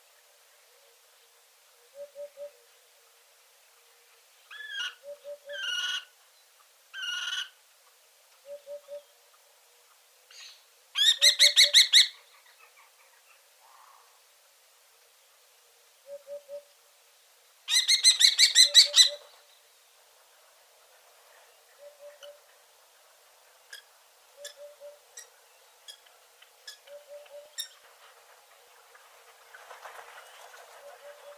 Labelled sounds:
Common Kestrel (Falco tinnunculus)